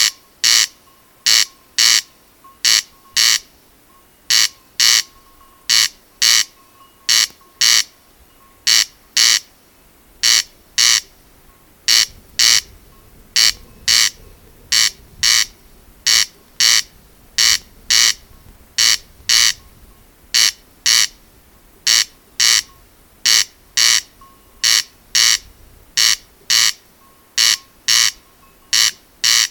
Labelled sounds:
Corn Crake (Crex crex)
- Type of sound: song